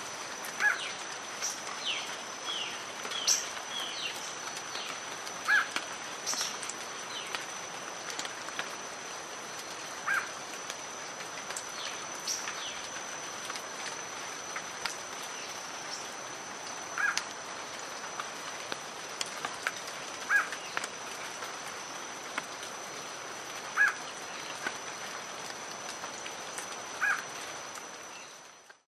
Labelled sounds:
Lined Antshrike (Thamnophilus tenuepunctatus)
- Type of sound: call